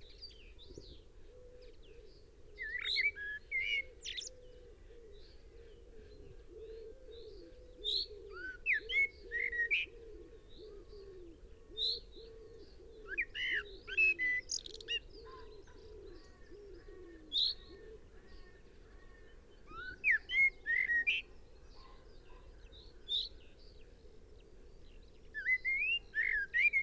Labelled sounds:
Common Blackbird (Turdus merula)
- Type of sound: song